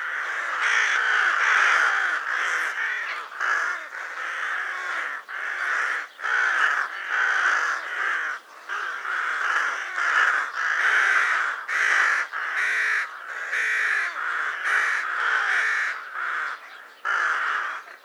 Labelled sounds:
Rook (Corvus frugilegus)
- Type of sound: call